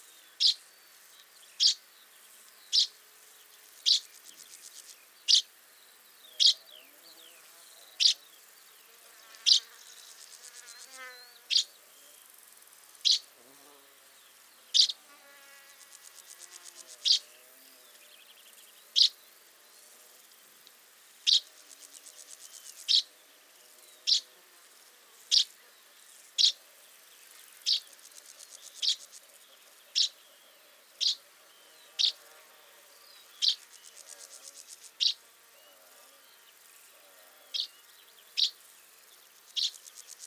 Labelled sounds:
Eurasian Tree Sparrow (Passer montanus)
- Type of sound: call